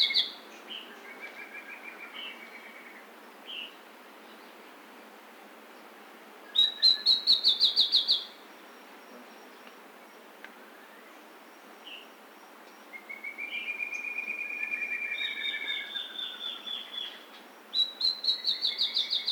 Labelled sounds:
Dull-mantled Antbird (Sipia laemosticta)
- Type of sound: Loudsong (natural)